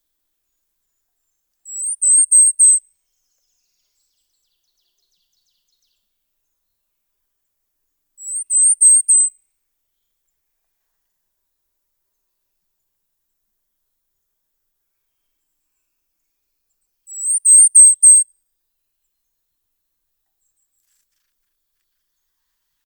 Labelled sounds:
Cape May Warbler (Setophaga tigrina)
- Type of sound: song